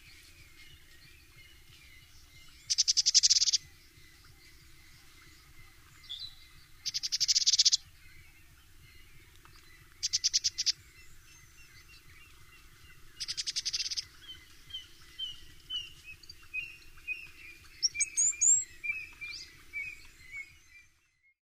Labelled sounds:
Red-cheeked Cordon-bleu (Uraeginthus bengalus)